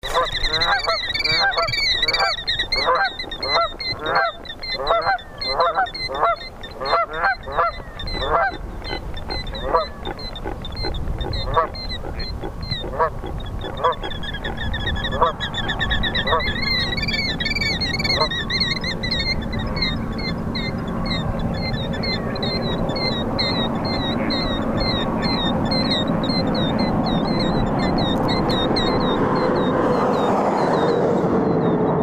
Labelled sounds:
Killdeer (Charadrius vociferus)
- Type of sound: call, song
- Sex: female, male
- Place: Laramie, Albany, Wyoming, United States
- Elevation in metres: 2200
- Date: 2013-04-01 15:00